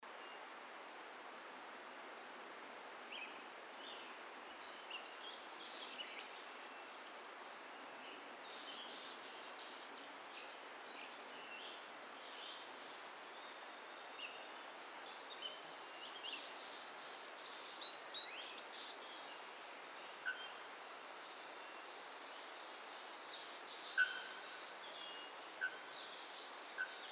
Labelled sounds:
Rufous-tailed Antbird (Drymophila genei)
- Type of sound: song
- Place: Estação Ecológica de Bananal, Bananal, São Paulo, Brazil
- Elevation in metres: 1400
- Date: 2015-01-03 08:49